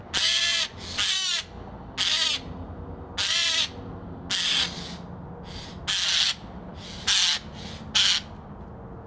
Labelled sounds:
Eurasian Jay (Garrulus glandarius)
- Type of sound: call
- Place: Mykolaiv, Mykolaivs'kyi district, L'vivs'ka oblast, Ukraine
- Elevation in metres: 280
- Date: 2022-12-10 15:30